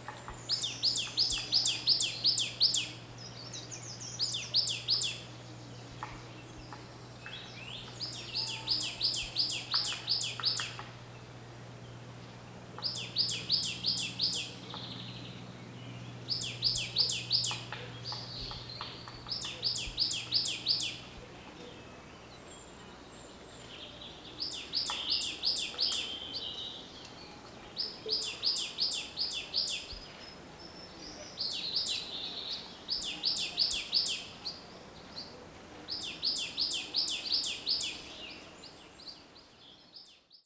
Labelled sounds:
Coal Tit (Periparus ater)
- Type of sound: song